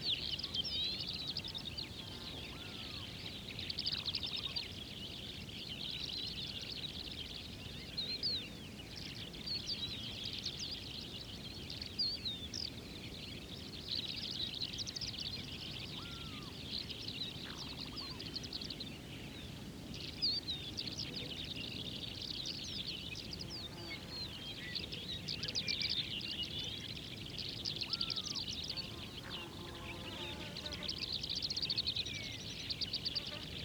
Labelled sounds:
Black-bellied Sandgrouse (Pterocles orientalis)
- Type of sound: flight call